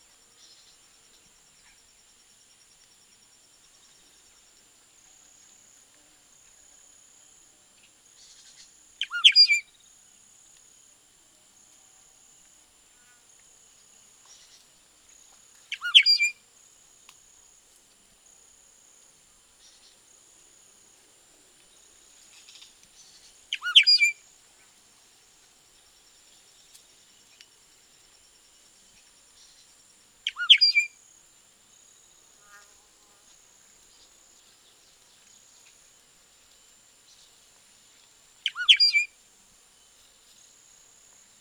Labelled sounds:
Scarlet-headed Blackbird (Amblyramphus holosericeus)
- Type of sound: song